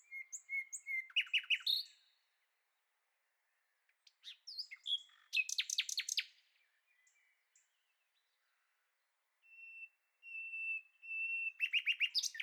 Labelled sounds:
Common Nightingale (Luscinia megarhynchos)
- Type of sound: song